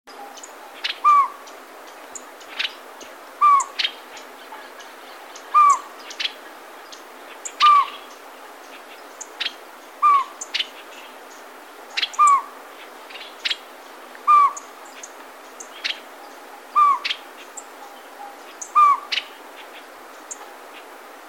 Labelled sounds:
Baja Pygmy Owl (Glaucidium hoskinsii)
- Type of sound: song
- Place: First Arroyo, Sierra La Laguna, Baja California Sur, Mexico
- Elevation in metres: 740
- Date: 2006-10-11 9:00
- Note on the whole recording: Cape Pygmy-Owl, sometimes regarded as distinct species. about 1 call note every 2 s; being mobbed by songbirds